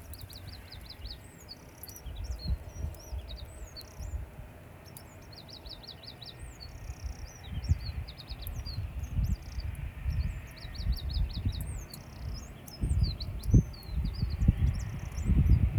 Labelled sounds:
Eurasian Wren (Troglodytes troglodytes)
- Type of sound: song
- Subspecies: zetlandicus
- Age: adult
- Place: Horseshoe Close (near Virkie), Shetland Islands, Scotland, United Kingdom
- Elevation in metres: 30
- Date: 2024-03-04 09:30
- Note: Song phrases from bird in bushes at edge of garden; some aircraft noise in background